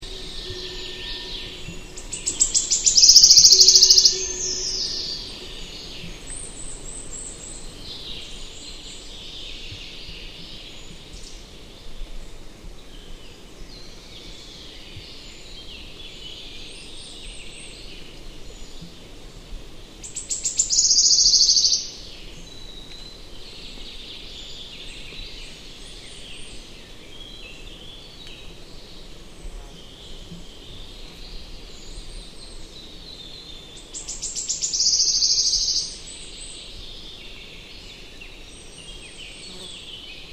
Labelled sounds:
Wood Warbler (Phylloscopus sibilatrix)
- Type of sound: song
- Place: Viggianello, Potenza, Basilicata, Italy
- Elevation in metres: 1600
- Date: 2015-06-25 11:30